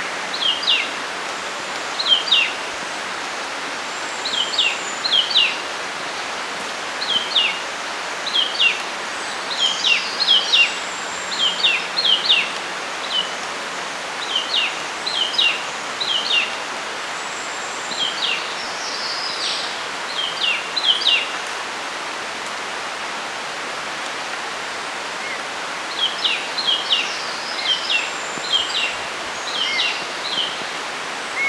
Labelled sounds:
Temminck's Babbler (Pellorneum pyrrogenys)
- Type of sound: song